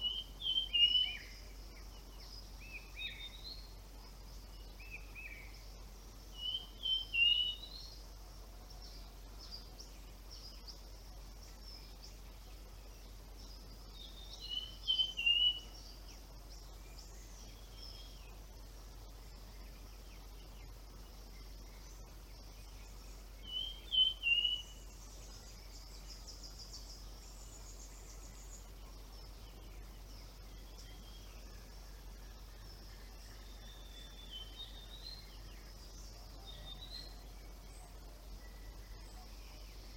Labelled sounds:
Rusty-fronted Barwing (Actinodura egertoni)
- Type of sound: call
- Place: Loleygaon, West Bengal, India
- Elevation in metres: 1700
- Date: 2018-04-15 07:24